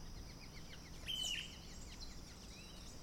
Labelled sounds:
Narrow-billed Woodcreeper (Lepidocolaptes angustirostris)
- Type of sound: call
- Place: Ubajay, Colón Department, Entre Ríos Province, Argentina
- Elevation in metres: 30
- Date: 2024-04-23 10:30